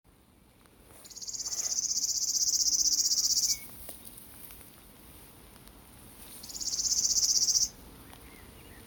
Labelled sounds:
River Warbler (Locustella fluviatilis)
- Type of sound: song
- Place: Vič District (near Ljubljana), Ljubljana, Ljubljana, Slovenia
- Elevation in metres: 280
- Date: 2022-05-29 16:30